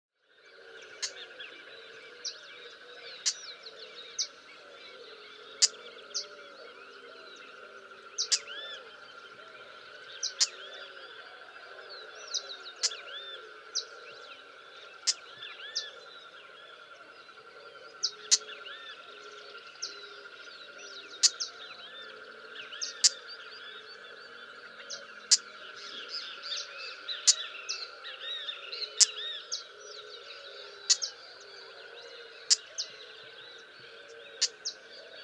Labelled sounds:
Wren-like Rushbird (Phleocryptes melanops)
- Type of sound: call
- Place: Miramar east side, Córdoba, Argentina
- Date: 2013-10-27 06:00